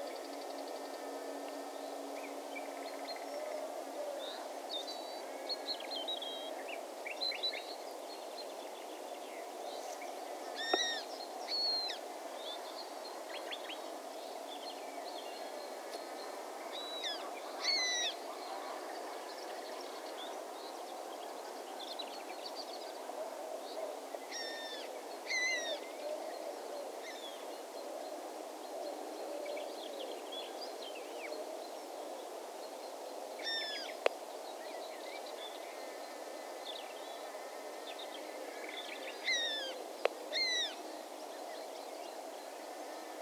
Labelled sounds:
Montagu's Harrier (Circus pygargus)
- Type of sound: call